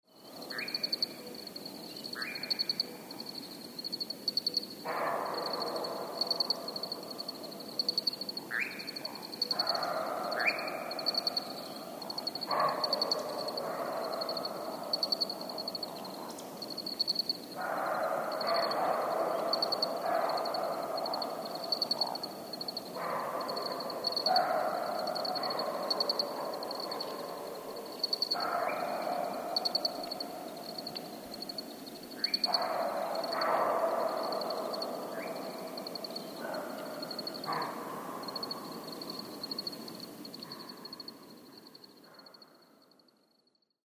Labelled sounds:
European Nightjar (Caprimulgus europaeus)
- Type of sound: flight call, song
- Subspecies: europaeus
- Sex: male
- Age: adult
- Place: Gmina Płaska (near Płaska), Powiat augustowski, Podlaskie, Poland
- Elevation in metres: 130
- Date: 2022-06-01 06:00
- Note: Two territorial roebuck barking on themselves in the background